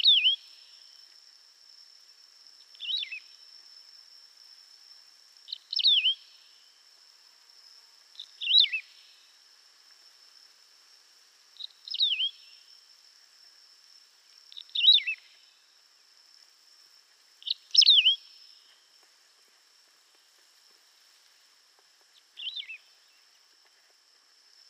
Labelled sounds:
Wedge-tailed Grass Finch (Emberizoides herbicola)